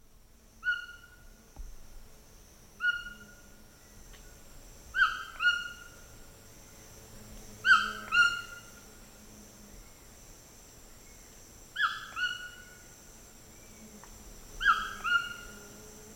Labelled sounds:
White-throated Toucan (Ramphastos tucanus)
- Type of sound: song
- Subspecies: cuvieri
- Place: PNN Chiribiquete, Solano, Caquetá, Colombia
- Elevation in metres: 350
- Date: 2000-11-01